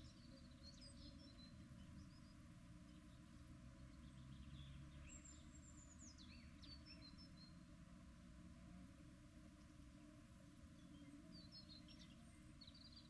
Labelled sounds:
Song Thrush (Turdus philomelos)
- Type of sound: song